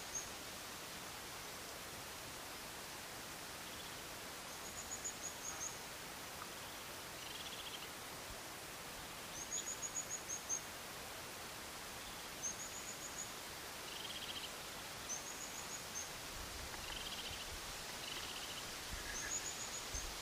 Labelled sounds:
European Crested Tit (Lophophanes cristatus)
- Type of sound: call